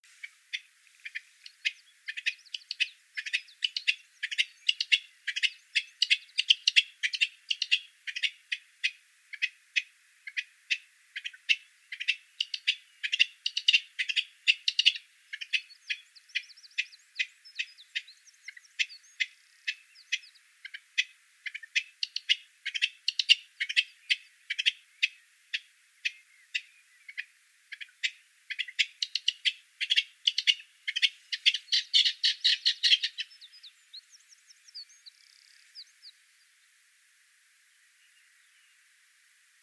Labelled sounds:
Rock Partridge (Alectoris graeca)
- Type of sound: song
- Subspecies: saxatilis
- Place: Rüschegg, Schwarzenburg, Bern, Switzerland
- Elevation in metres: 1800
- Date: 2015-05-31 09:30
- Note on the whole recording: Southward exposed slope. Alpine meadow with boulders and scattered Fir trees. Bird singing in a Fir tree, ca. 1.5m above ground. Same ind. as XC247001. After playback of it's own song